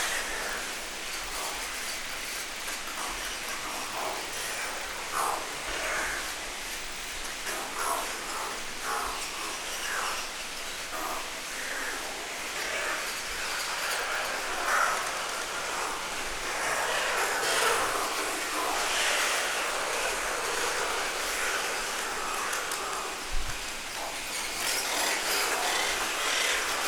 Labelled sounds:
Oilbird (Steatornis caripensis)
- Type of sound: call, flight call
- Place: Cueva de Las Lechuzas, Tingo Maria, Peru
- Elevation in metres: 700
- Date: 2018-03-16 15:00
- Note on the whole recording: Calls from inside the cave during the day